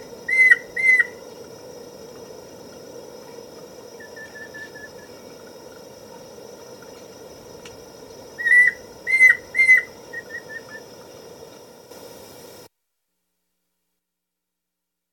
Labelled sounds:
White-bellied Antpitta (Grallaria hypoleuca)